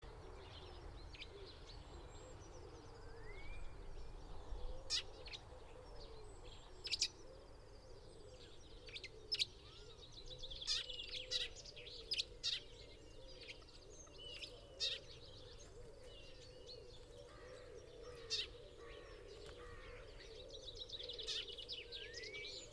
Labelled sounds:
Eurasian Tree Sparrow (Passer montanus)
- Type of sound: call
- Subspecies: montanus
- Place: Ryedale District, (near Helperthorpe), North Yorkshire, England, United Kingdom
- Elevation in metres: 80
- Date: 2020-03-22 06:32